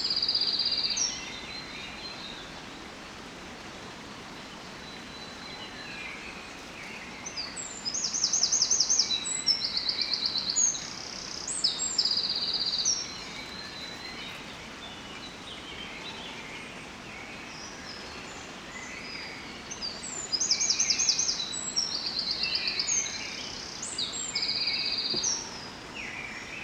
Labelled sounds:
Eurasian Wren (Troglodytes troglodytes)
- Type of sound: song